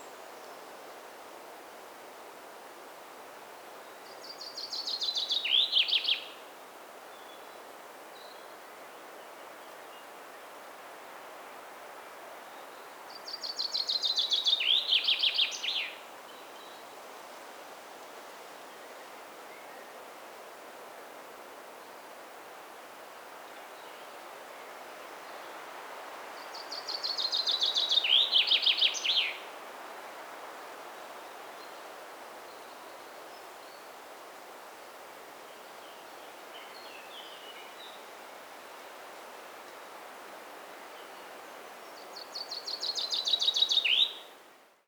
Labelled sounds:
Common Chaffinch (Fringilla coelebs)
- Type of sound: song